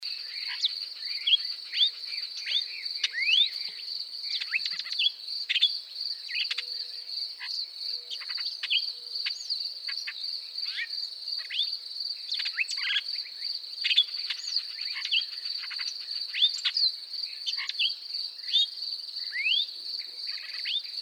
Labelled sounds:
Hooded Oriole (Icterus cucullatus)
- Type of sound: dawn song
- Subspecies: nelsoni
- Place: Portal, Arizona, United States
- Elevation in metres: 1400
- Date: 2014-07-06 04:44
- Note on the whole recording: Individual No 1 on this date, 3rd recording; some appropriation, like Cactus Wren